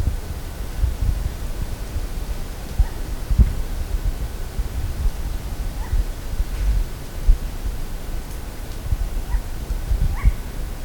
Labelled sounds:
Tawny Owl (Strix aluco)
- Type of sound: alarm call